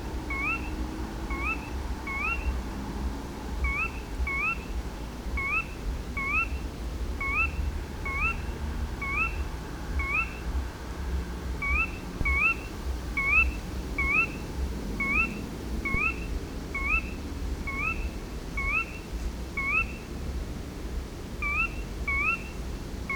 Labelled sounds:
Sora (Porzana carolina)
- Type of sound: song